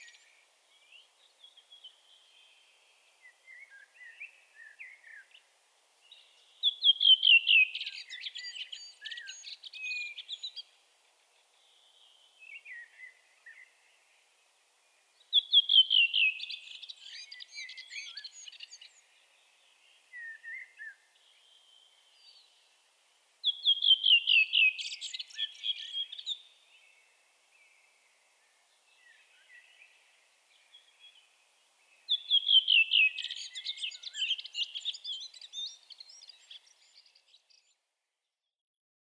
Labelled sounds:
Redwing (Turdus iliacus)
- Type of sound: song